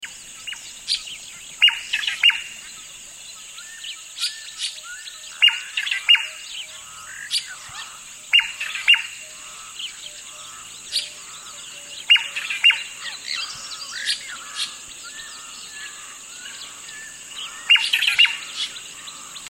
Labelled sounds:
Crimson-breasted Shrike (Laniarius atrococcineus)
- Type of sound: call
- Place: Mahango Game Park, Namibia
- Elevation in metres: 1000
- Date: 2009-11-20 6:41